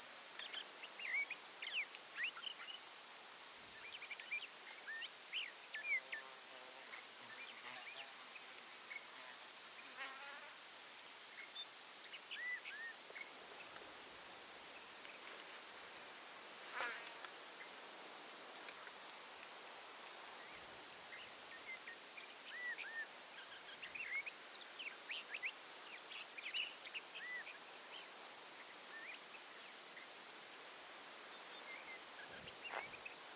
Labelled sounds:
LeConte's Thrasher (Toxostoma lecontei)
- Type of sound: song